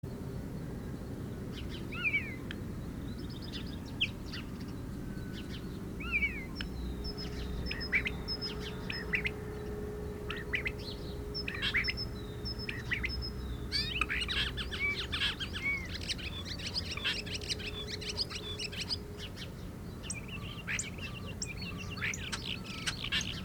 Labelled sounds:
Common Starling (Sturnus vulgaris)
- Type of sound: call, imitation, song
- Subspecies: purpurascens
- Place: Cəngəmiran, Lerik, Ardabil Province, Azerbaijan
- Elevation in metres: 1100
- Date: 2019-04-05 07:00